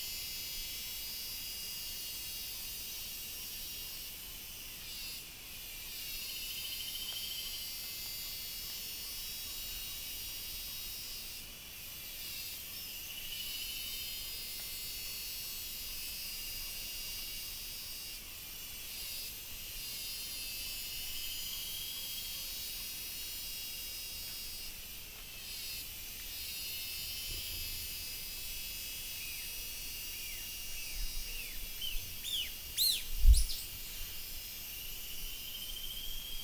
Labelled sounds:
Golden-headed Manakin (Ceratopipra erythrocephala)
- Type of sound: song